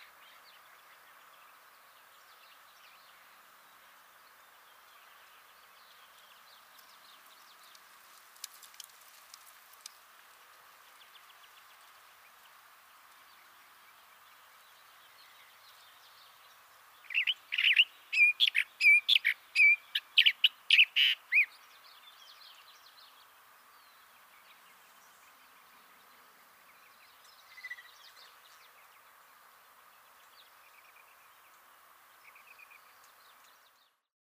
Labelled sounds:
California Thrasher (Toxostoma redivivum)
- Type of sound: song